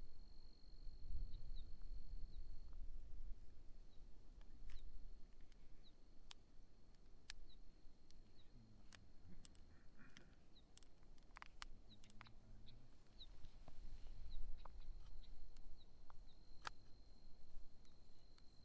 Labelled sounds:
Pharaoh Eagle-Owl (Bubo ascalaphus)